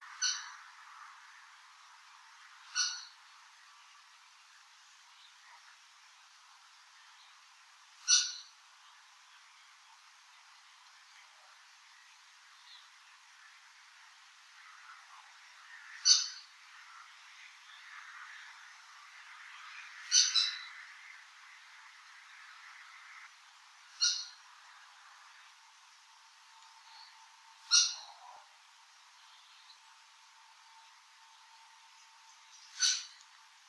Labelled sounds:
Common Moorhen (Gallinula chloropus)
- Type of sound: call
- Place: Westbroek, De Bilt, Utrecht, Netherlands
- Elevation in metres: 0
- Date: 2016-11-10 15:00